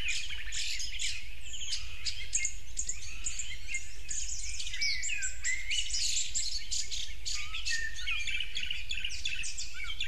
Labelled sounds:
Song Thrush (Turdus philomelos)
- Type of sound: song